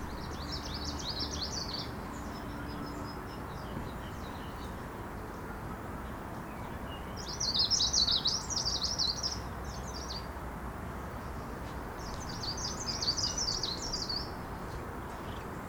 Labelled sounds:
Two-barred Warbler (Phylloscopus plumbeitarsus)